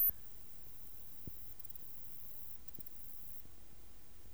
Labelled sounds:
Blackish Meadow Katydid (Conocephalus semivittatus)
- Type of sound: calling song
- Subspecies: semivittatus
- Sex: male
- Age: adult
- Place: New South Wales, Sydney, Australia
- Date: 1983-02-05 19:00
- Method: studio recording
- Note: Filename: cose8222_125.wav; light: position-detection lamp?; tape no.: R83-1; freisitzend, Mikroentfernung 8 cm; im Hintergrund CH4169 (Conocephalus albescens) singend (alternierend)